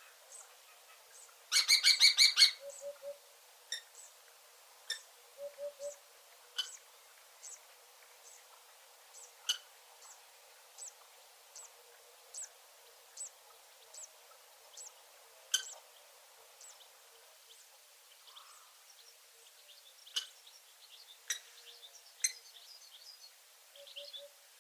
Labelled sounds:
Common Kestrel (Falco tinnunculus)